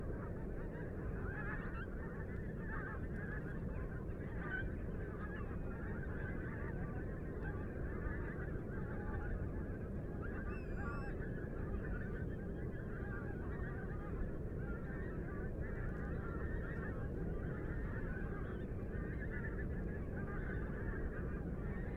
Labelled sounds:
Pink-footed Goose (Anser brachyrhynchus)
- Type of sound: call, flight call
- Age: adult
- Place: Budle Bay, Northumberland, England, United Kingdom
- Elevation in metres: 0
- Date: 2019-11-06 06:24
- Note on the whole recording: Pink-footed geese call ... not filtered ... parabolic ... background noise